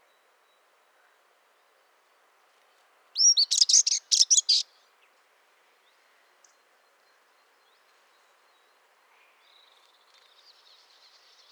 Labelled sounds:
Moltoni's Warbler (Curruca subalpina)
- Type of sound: song